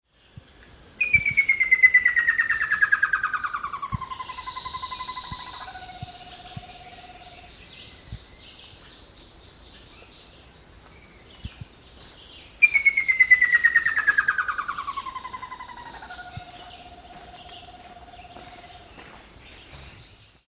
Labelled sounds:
Slaty Bristlefront (Merulaxis ater)
- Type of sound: song
- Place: Folha Seca, Ubatuba, São Paulo, Brazil
- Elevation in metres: 5
- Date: 2011-11-10